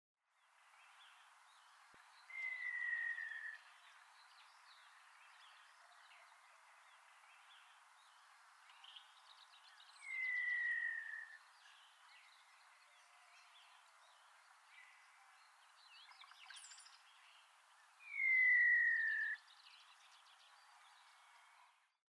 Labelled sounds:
Montezuma Quail (Cyrtonyx montezumae)
- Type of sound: song
- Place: Huachuca Canyon - bridge at 0.2 miles, Cochise County, Arizona, United States
- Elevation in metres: 1600
- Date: 2013-04-24 10:37